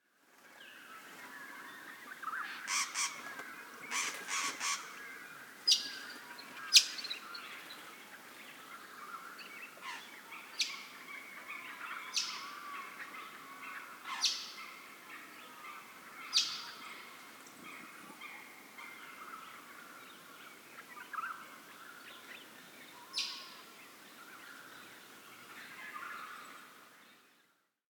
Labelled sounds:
White-plumed Honeyeater (Ptilotula penicillata)
- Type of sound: call
- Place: The Pilliga, New South Wales, Australia
- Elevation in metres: 320
- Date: 2020-06-27 07:30